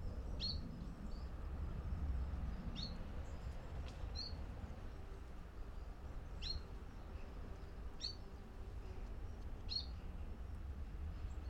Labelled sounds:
Common Chiffchaff (Phylloscopus collybita)
- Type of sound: call